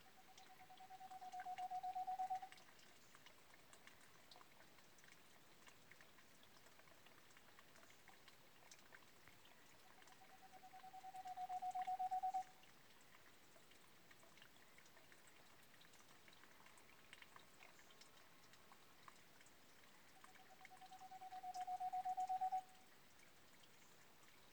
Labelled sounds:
Moustached Antpitta (Grallaria alleni)
- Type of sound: song